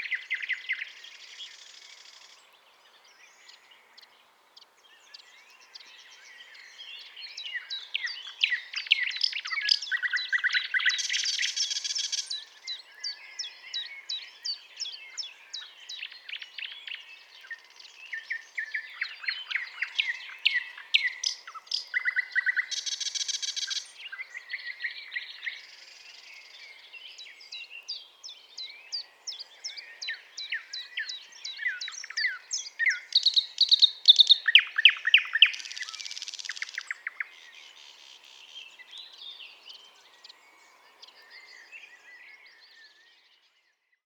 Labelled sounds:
Thrush Nightingale (Luscinia luscinia)
- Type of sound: song